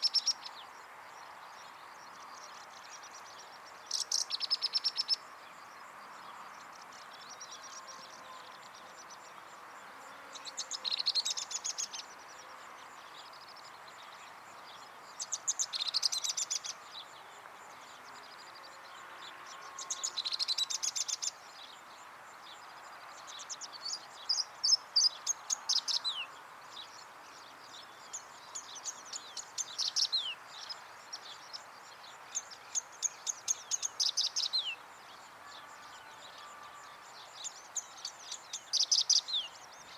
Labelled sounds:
Singing Bush Lark (Mirafra cantillans)
- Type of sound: song